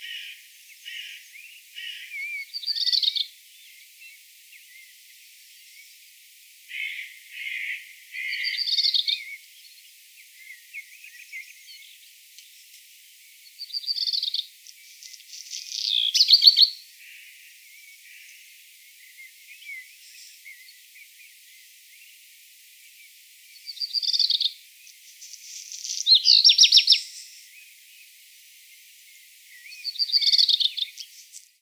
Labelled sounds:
Black Redstart (Phoenicurus ochruros)
- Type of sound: song